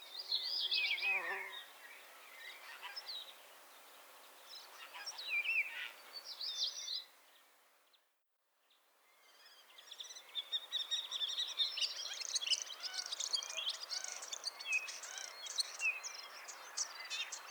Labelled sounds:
Common Starling (Sturnus vulgaris)
- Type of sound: song